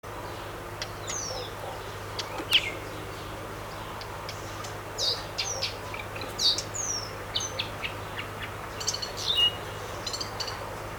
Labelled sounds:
White-crowned Penduline Tit (Remiz coronatus)
- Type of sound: call
- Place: Kitab, Kitab District, Kashkadarya Province, Uzbekistan
- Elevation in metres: 650
- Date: 2014-05-11 06:30